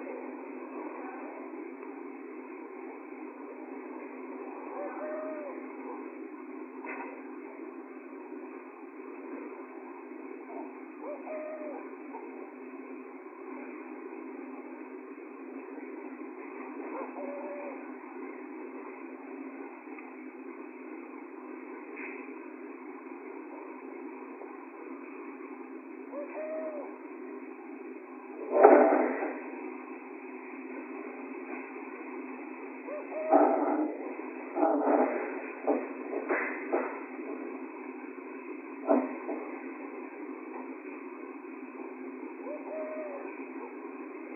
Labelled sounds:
Eurasian Collared Dove (Streptopelia decaocto)